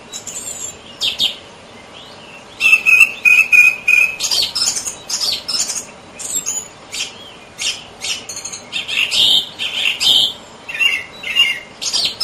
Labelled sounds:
Song Thrush (Turdus philomelos)
- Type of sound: song